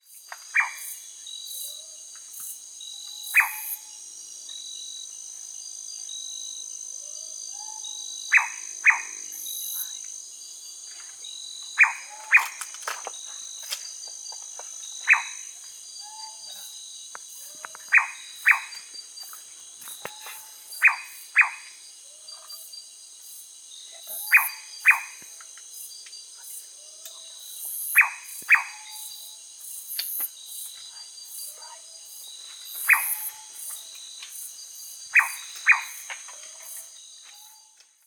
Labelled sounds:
Mees's Nightjar (Caprimulgus meesi)
- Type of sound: song
- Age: adult
- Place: Km 70, Lewa-Waikabubak Hwy, Sumba, Indonesia
- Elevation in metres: 500
- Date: 2016-04-22 21:30